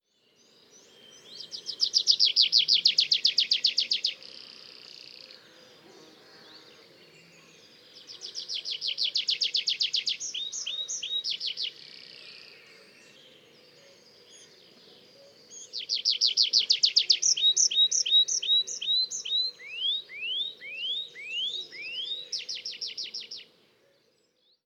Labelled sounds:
Tree Pipit (Anthus trivialis)
- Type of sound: song
- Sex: male
- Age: adult
- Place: near Flavigny-sur-Ozerain, Côte-d'Or, Bourgogne-Franche-Comté, France
- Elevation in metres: 420
- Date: 2020-04-20 10:15